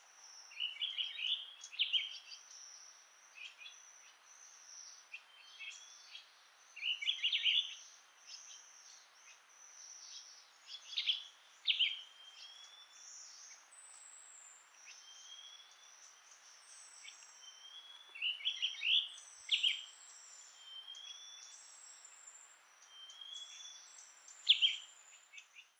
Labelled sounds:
Striated Bulbul (Alcurus striatus)
- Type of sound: song